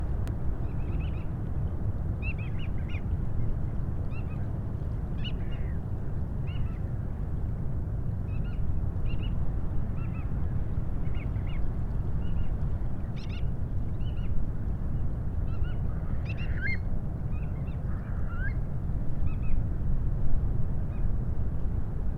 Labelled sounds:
Bar-tailed Godwit (Limosa lapponica)
- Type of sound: call, flight call
- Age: adult
- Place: Budle Bay, Northumberland, England, United Kingdom
- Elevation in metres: 0
- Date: 2019-11-05 17:01
- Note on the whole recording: Bar-tailed godwit call ... Barwit call ..? not filtered ... parabolic ... background noise